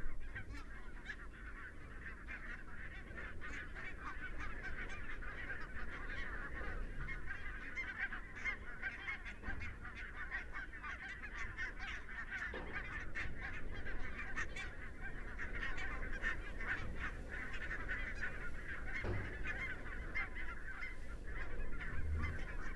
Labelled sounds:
Barnacle Goose (Branta leucopsis)